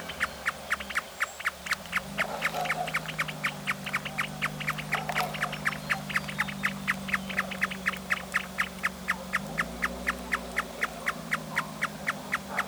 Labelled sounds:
Marsh Tapaculo (Scytalopus iraiensis)
- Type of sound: canto